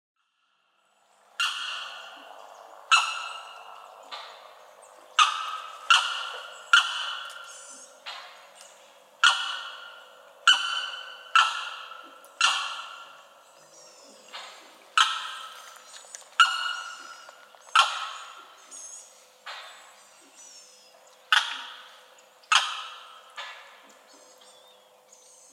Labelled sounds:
Limpkin (Aramus guarauna)
- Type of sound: call
- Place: Naples, Collier County, Florida, United States
- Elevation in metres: 10
- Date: 2017-12-24 10:00
- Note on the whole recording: A pair of Limpkin calling back and forth